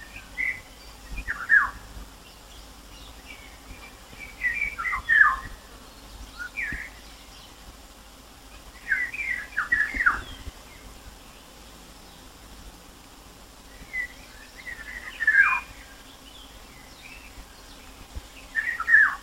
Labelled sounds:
Eurasian Golden Oriole (Oriolus oriolus)
- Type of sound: song